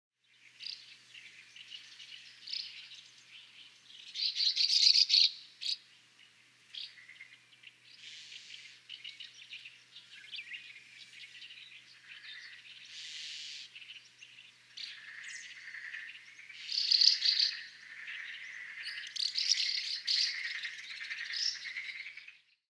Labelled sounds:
Asian House Martin (Delichon dasypus)
- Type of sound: call
- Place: Lake Inba Numa, Narita, Japan
- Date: 2015-05-17 6:00